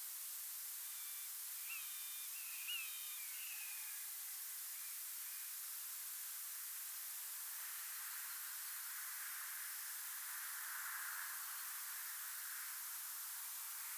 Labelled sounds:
Black Kite (Milvus migrans)